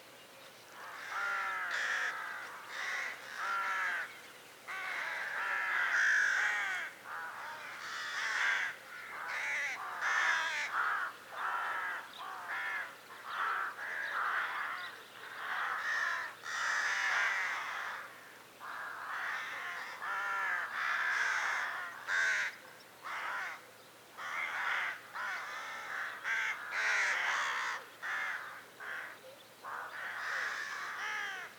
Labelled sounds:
Rook (Corvus frugilegus)